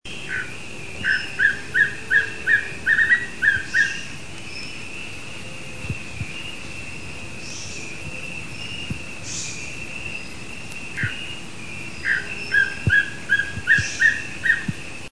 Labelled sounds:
Wing-barred Piprites (Piprites chloris)
- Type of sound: call, song
- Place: São José da Coroa Grande, São José da Coroa Grande, Pernambuco, Brazil
- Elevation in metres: 10
- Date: 2009-06-05 05:30